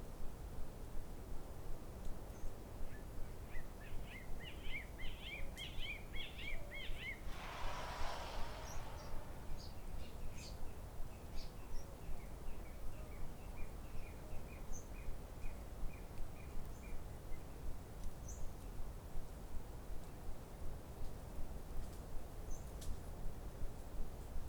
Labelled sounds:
Chatham Snipe (Coenocorypha pusilla)